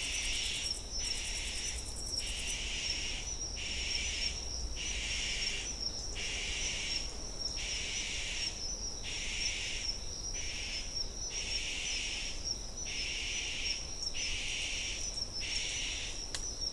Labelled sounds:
Australian Masked Owl (Tyto novaehollandiae)